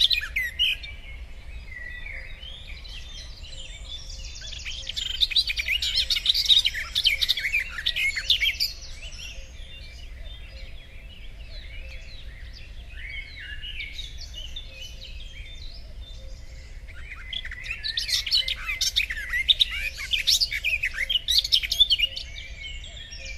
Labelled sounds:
Garden Warbler (Sylvia borin)
- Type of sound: song